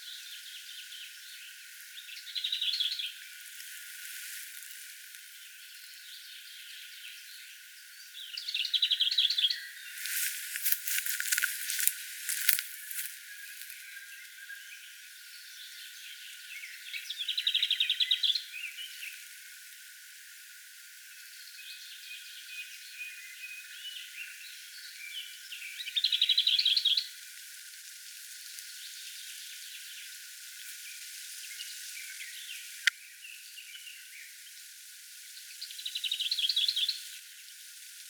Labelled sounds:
Lesser Whitethroat (Curruca curruca)
- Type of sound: song